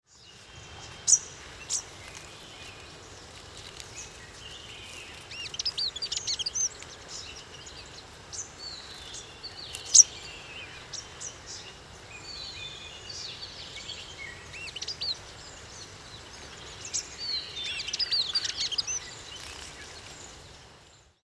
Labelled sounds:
Purple-rumped Sunbird (Leptocoma zeylonica)
- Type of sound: call, song
- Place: National Centre for Biological Sciences (NCBS), GKVK Campus, Karnataka, India
- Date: 2019-04-01 6:12